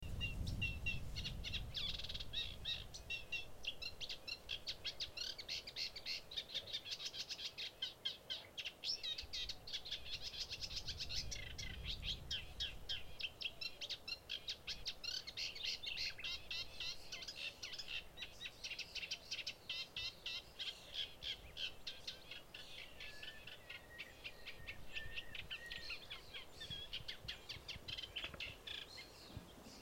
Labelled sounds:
Moustached Warbler (Acrocephalus melanopogon)
- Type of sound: Song
- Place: Aiguamolls de l'Empordà, Girona, Spain
- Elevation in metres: 10
- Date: 2011-03-20